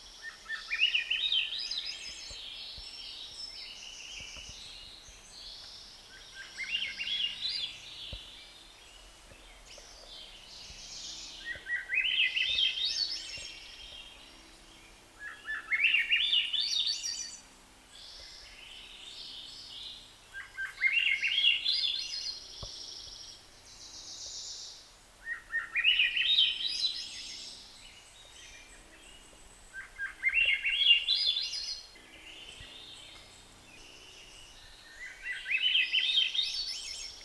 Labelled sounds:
Swainson's Thrush (Catharus ustulatus)
- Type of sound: song
- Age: adult
- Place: Quilcene, Jefferson County, Washington, United States
- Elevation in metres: 110
- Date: 2020-06-29 07:09
- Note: mixed deciduous and coniferous forest. last phrase on the recording is the most interesting